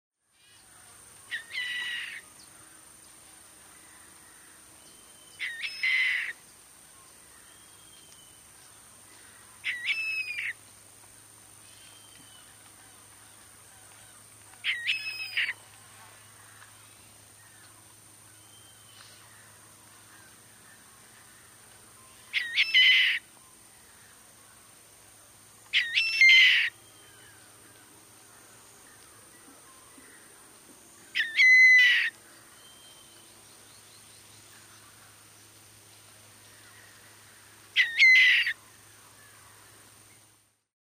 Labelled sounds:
Cinnamon Attila (Attila cinnamomeus)
- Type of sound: call
- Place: Sabanitas, Inirida, Guainia, Colombia
- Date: 2021-11-22 17:00
- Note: A very hoarse version of the typical call